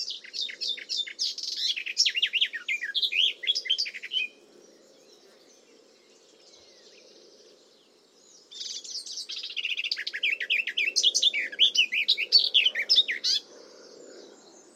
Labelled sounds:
Garden Warbler (Sylvia borin)